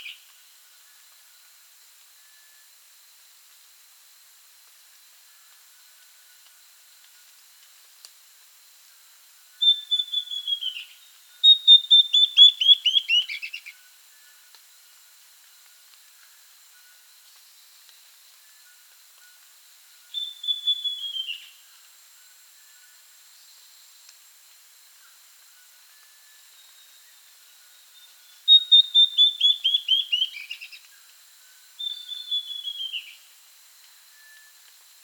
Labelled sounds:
Southern Chestnut-tailed Antbird (Sciaphylax hemimelaena)